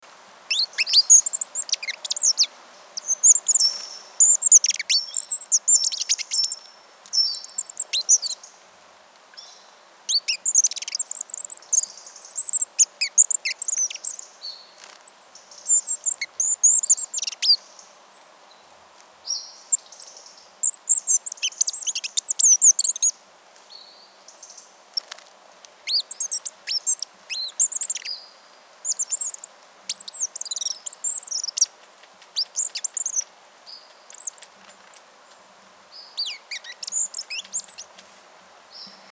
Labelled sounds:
Goldcrest (Regulus regulus)
- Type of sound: subsong
- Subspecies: regulus
- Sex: male
- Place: Forêt Domaniale de Rambouillet (near Saint-Léger-en-Yvelines), Yvelines, Île-de-France, France
- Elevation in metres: 180
- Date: 2013-09-12 09:00
- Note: Faint subsong, but bird close to me